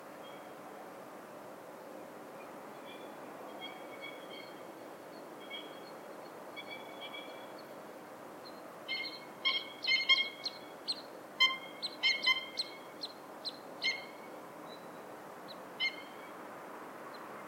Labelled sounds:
Black-winged Stilt (Himantopus himantopus)
- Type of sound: nocturnal flight call
- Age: adult, juvenile
- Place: Hôtel du Musée, Arles, Provence-Alpes-Côte d'Azur, France
- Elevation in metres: 10
- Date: 2019-07-25 03:30